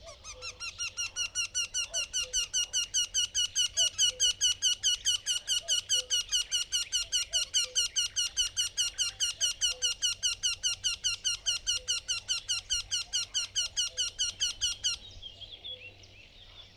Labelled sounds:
Eurasian Wryneck (Jynx torquilla)
- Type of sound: song